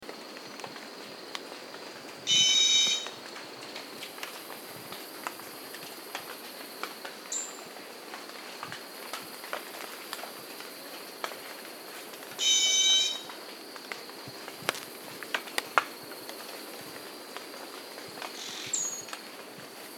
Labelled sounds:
White-eared Solitaire (Entomodestes leucotis)
- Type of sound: song
- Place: Barbet camp, Ucayali Region, Peru
- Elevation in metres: 1900
- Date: 2013-09-30 15:33
- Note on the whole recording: Nice! Score for high-pitched tones in between familiar note. Highpass 250Hz, volum eup